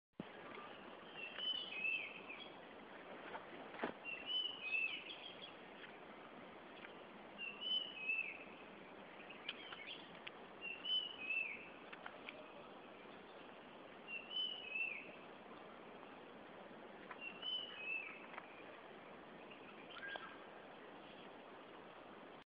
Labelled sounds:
Puff-throated Babbler (Pellorneum ruficeps)
- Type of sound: call
- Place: Near Perumthodu Forest Station, India
- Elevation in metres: 50
- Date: 2011-02-12 07:10